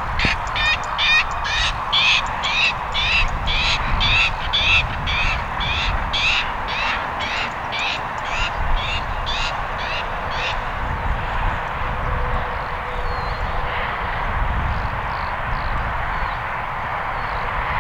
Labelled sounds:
Northern Black Korhaan (Afrotis afraoides)